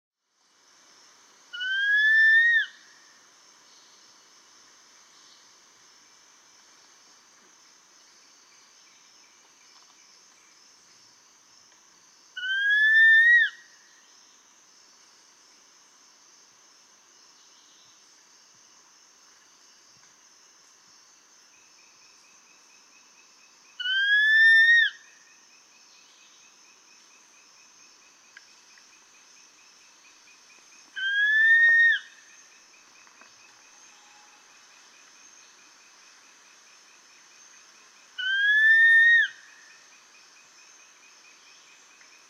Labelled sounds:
Rufous-tailed Flatbill (Ramphotrigon ruficauda)